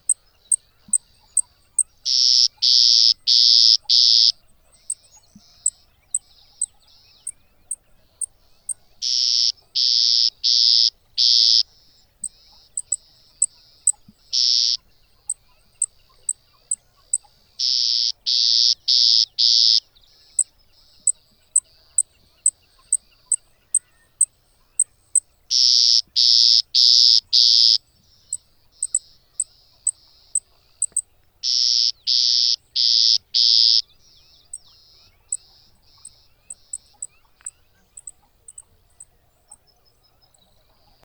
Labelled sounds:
Clay-colored Sparrow (Spizella pallida)